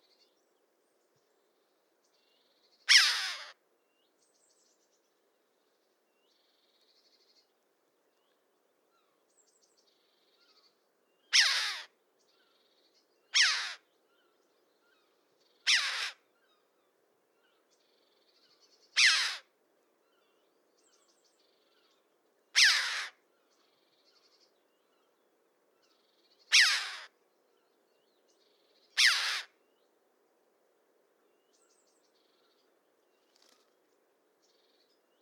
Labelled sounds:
Red-billed Chough (Pyrrhocorax pyrrhocorax)
- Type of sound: call